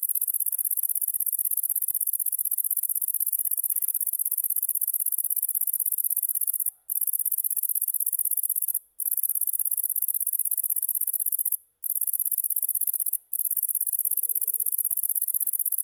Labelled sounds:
Great Green Bush-cricket (Tettigonia viridissima)
- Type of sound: calling song